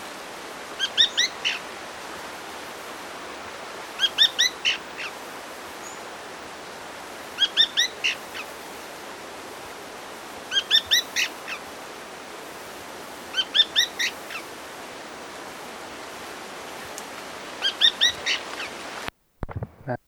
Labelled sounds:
Rufous-breasted Spinetail (Synallaxis erythrothorax)
- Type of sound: song